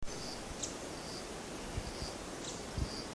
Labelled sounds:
Minas Gerais Tyrannulet (Phylloscartes roquettei)
- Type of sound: contact
- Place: Pirapora, MG, Brazil
- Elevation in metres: 400
- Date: 2006-11-29 12:29
- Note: Other chattering call heard but not recorded